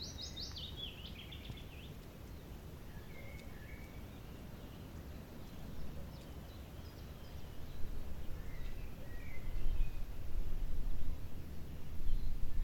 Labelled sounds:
Willow Warbler (Phylloscopus trochilus)
- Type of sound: song